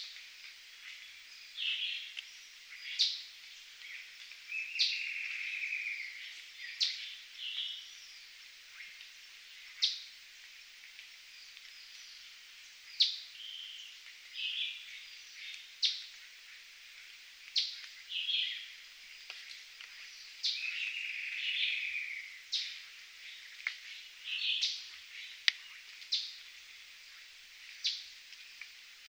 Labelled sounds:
Ruby-crowned Tanager (Tachyphonus coronatus)
- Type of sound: call